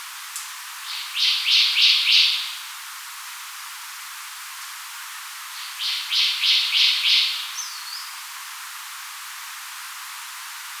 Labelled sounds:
Evergreen Forest Warbler (Bradypterus lopezi)
- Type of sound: song
- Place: Nyamigado camp (and day trips from here), Mafwemiro forest, Mpwapwa, Dodoma Region, Tanzania
- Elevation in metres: 2008
- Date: 2019-06-15 10:06